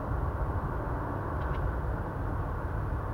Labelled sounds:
Fieldfare (Turdus pilaris)
- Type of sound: nocturnal flight call
- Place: Bodegraven, Bodegraven-Reeuwijk, Zuid-Holland, Netherlands
- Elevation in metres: 0
- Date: 2020-03-16 23:30